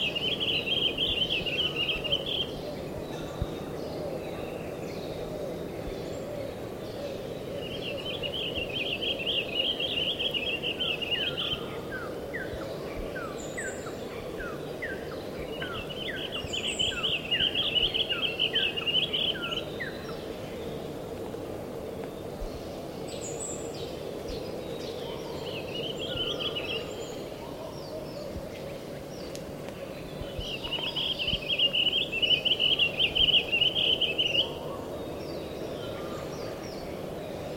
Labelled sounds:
Timor Blue Flycatcher (Cyornis hyacinthinus)
- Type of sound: call